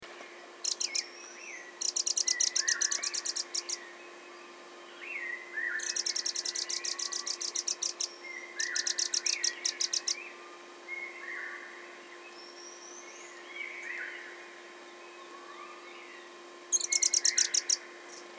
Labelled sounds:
Manipur Fulvetta (Fulvetta manipurensis)
- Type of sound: call, song
- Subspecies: manipurensis
- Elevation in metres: 2400
- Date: 2013-04-09 16:25
- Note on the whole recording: The three note whistle, e.g. at 0:34 (34 seconds) is the song. The chattering are the calls of this species